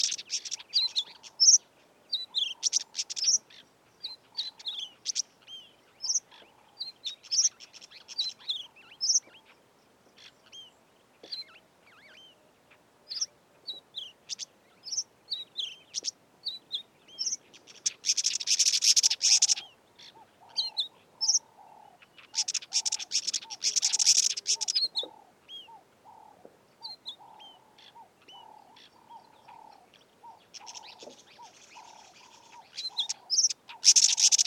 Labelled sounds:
Karoo Scrub Robin (Cercotrichas coryphoeus)
- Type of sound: song
- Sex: female, male
- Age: adult
- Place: Makana Local Municipality (near Makhanda), Western District, Eastern Cape, South Africa
- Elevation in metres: 180
- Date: 2021-07-28 09:00
- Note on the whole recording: A pair of scrub robins were displaying and one was making the alarm call while the other, presumably the male, was singing the typical song from the top of a bush on a calm, warm morning in late winter